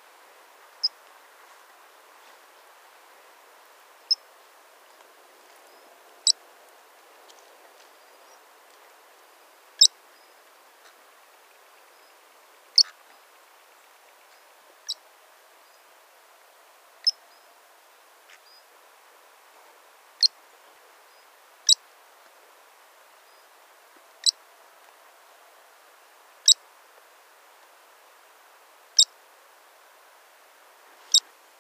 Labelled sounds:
Line-fronted Canastero (Asthenes urubambensis)
- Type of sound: call